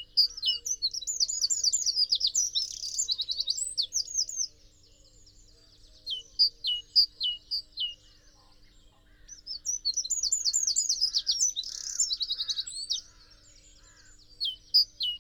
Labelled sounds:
Great Tit (Parus major)